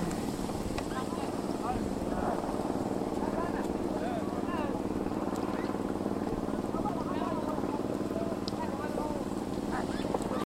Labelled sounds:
Egyptian Plover (Pluvianus aegyptius)
- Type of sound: call